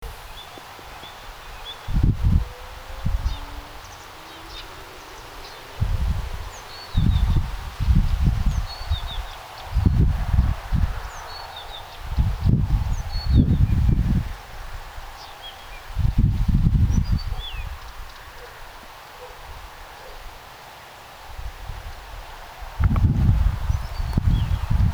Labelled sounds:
Blyth's Reed Warbler (Acrocephalus dumetorum)
- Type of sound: song
- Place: Ås Bysågen (near Östersund), Krokom Municipality, Jämtlands län, Sweden
- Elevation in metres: 320
- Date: 2022-06-22 19:15